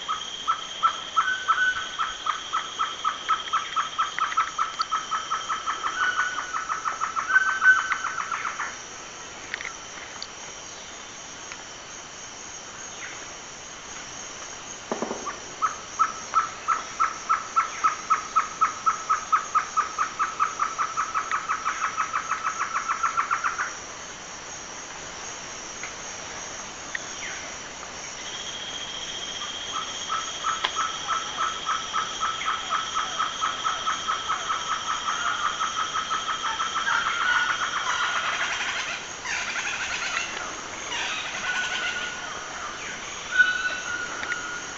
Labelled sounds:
Great Antshrike (Taraba major)
- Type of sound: song